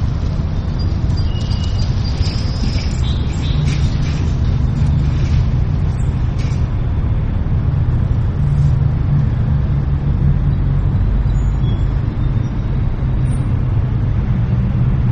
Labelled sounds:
Song Sparrow (Melospiza melodia)
- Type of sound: song